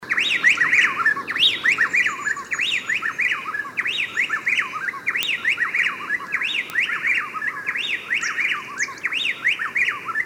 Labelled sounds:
Plain-tailed Wren (Pheugopedius euophrys)
- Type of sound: song
- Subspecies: longipes
- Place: Morona-Santiago: Tambo de Ashilán, upper Río Upano, Ecuador
- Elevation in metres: 3150
- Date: 1993-02-17